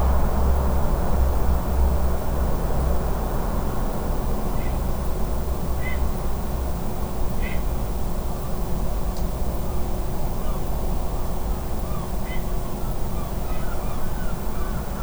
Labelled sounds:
Grey Heron (Ardea cinerea)
- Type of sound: nocturnal flight call
- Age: adult
- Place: Great Britain (near Highbridge), Somerset, England, United Kingdom
- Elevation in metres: 10
- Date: 2023-08-16 04:40
- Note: Calm, clear night